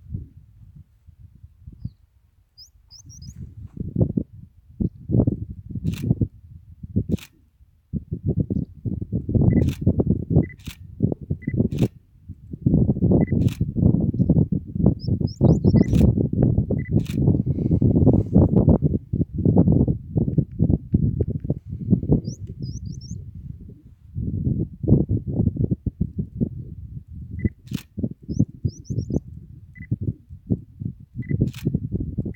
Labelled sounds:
Horned Lark (Eremophila alpestris)